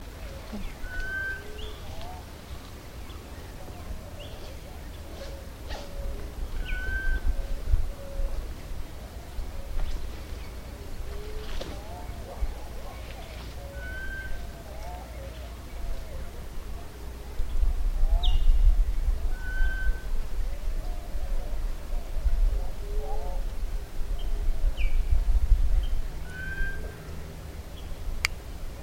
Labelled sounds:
Lesser Ground Cuckoo (Morococcyx erythropygus)
- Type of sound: call
- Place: Izalco, Sonsonate, zona abierta de vegetación sobre lava (Las Lajas), El Salvador
- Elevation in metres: 900
- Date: 2013-05-03 16:30